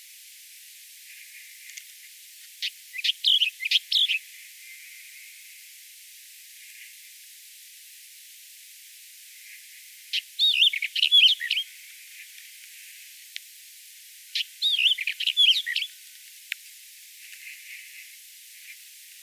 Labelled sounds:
Black Wheatear (Oenanthe leucura)
- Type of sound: song